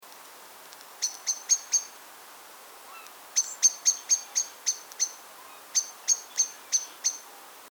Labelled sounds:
Common Blackbird (Turdus merula)
- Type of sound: call
- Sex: female
- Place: Poznań, Poznań, Wielkopolskie, Poland
- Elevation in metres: 60
- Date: 2020-12-15 15:30